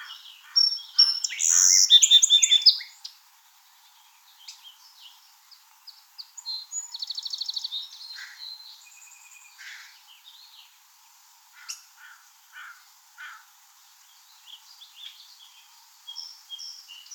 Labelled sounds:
Song Sparrow (Melospiza melodia)
- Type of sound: song